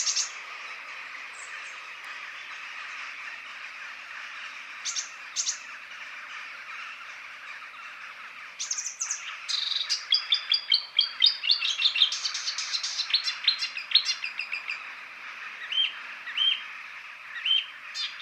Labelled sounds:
Marsh Warbler (Acrocephalus palustris)
- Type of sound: song